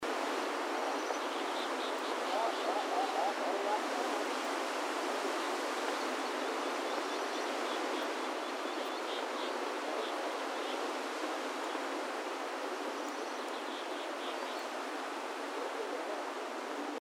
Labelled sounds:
Torrent Duck (Merganetta armata)
- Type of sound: female quacks
- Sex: female
- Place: Aguas Calientes, Cusco dept., Peru
- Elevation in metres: 2000
- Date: 2008-08-08 06:55
- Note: A female giving raspy quacks as two males display nearby on rocks. The river noise renders this recording rather poor in quality, but them's the breaks! Note the loud (human) laugh in the first 5 sec. This is NOT the duck!